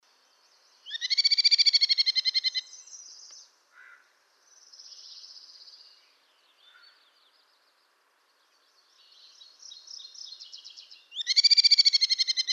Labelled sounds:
Merlin (Falco columbarius)
- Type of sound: call
- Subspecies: suckleyi
- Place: Meziadin Lake Provincial Park, British Columbia, Canada
- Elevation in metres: 260
- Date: 2014-06-25 06:01
- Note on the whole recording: 5th recording of long series of a nesting pair; shorter calls certainly came from adults; calls that sounded like begging calls came from a bird that was not seen well but could fly and was adult sized (it is late June; could be fledged begging young); this recording: calls of adult from top of a tall tree; presumed begging calls of young off to side